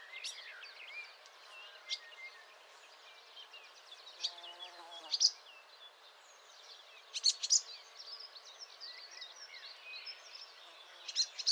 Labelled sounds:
Marsh Warbler (Acrocephalus palustris)
- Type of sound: song